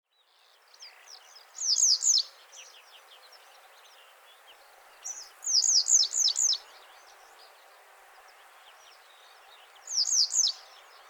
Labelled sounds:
Western Yellow Wagtail (Motacilla flava)
- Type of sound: song
- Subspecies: flava
- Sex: male
- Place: Gmina Szreńsk (near Złotowo), mławski, mazowieckie, Poland
- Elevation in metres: 110
- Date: 2015-06-14 10:30
- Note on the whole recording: Same bird XC252755, XC252757